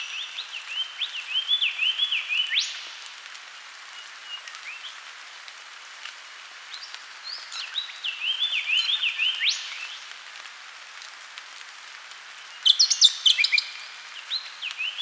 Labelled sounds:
Australian Golden Whistler (Pachycephala pectoralis)
- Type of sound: song